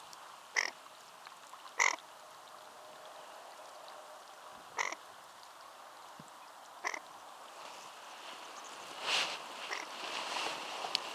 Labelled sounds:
Barrow's Goldeneye (Bucephala islandica)